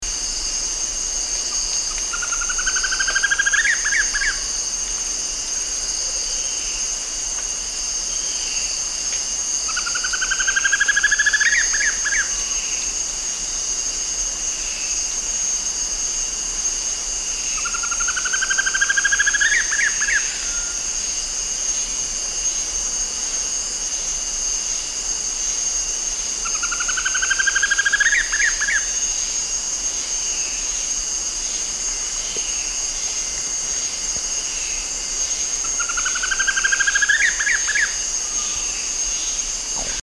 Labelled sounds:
Greyish Mourner (Rhytipterna simplex)
- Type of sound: song
- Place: Puerto Rico, Manuripi, Pando Department, Bolivia
- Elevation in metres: 170
- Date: 2019-08-11 16:14